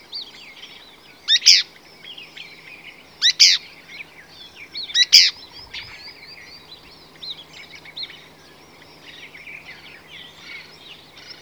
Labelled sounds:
Pale-breasted Spinetail (Synallaxis albescens)